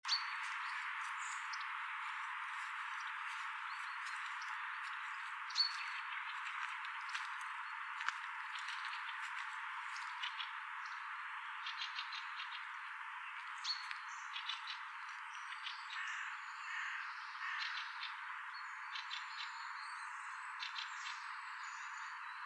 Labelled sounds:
Fieldfare (Turdus pilaris)
- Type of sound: call
- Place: Bobingen / Schwettinger -in Bayern, Germany
- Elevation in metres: 516
- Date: 2018-10-16